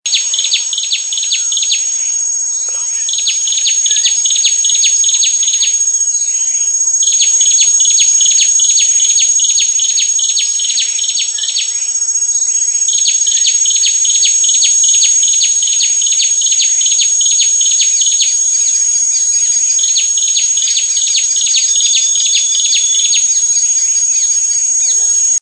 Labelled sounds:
Mountain Masked Apalis (Apalis personata)
- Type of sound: song
- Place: Ruhija, Bwindi Impenetrable Forest, Kisoro, Western Region, Uganda
- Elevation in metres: 2400
- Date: 2012-09-07 15:00